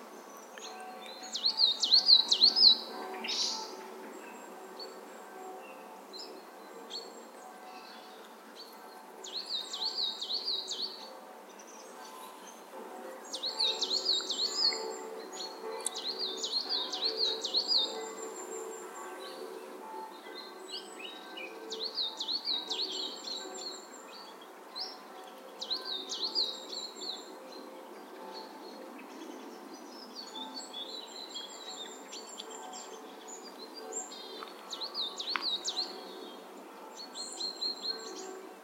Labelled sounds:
Coal Tit (Periparus ater)
- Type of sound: song